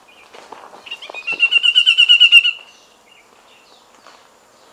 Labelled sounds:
Mauritius Cuckooshrike (Lalage typica)
- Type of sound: song
- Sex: male
- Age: adult
- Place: Black River Gorges National Park (near Vacoas-Phoenix), Plaines Wilhems District, macchabée trail, Mauritius
- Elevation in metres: 650
- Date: 2019-11-10 11:00